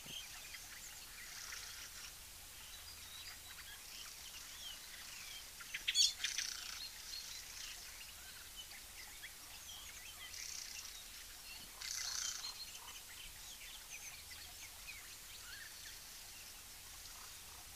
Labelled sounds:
Mistle Thrush (Turdus viscivorus)